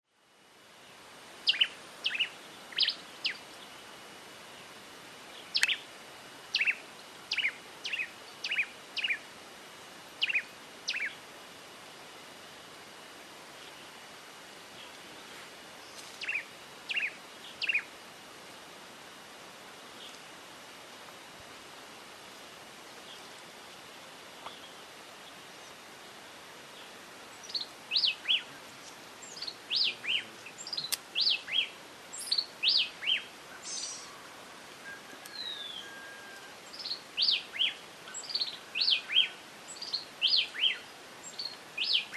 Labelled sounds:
Superciliated Wren (Cantorchilus superciliaris)
- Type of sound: song
- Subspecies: baroni
- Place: Reserva Natural La Ceiba (Zapotillo - Loja) La Manga, Ecuador
- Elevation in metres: 550
- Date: 2015-08-04 08:00